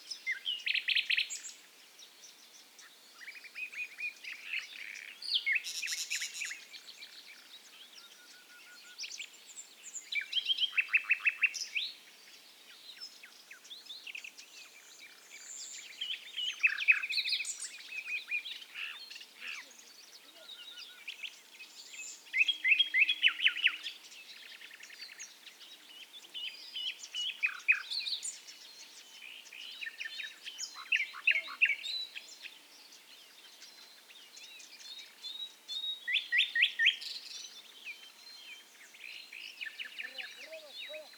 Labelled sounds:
Common Nightingale (Luscinia megarhynchos)
- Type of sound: song